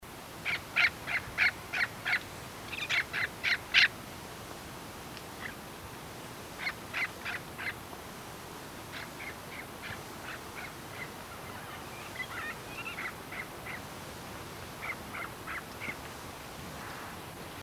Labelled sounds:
Scaly-naped Amazon (Amazona mercenarius)
- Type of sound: flight call
- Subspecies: mercenarius
- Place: Zamora-Chinchipe: camp on Ventanilla-Christopher Parson trail, Reserva Tapichalaca, Ecuador
- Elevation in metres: 2650
- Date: 2005-09-09 07:00
- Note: Pair. Upper montane forest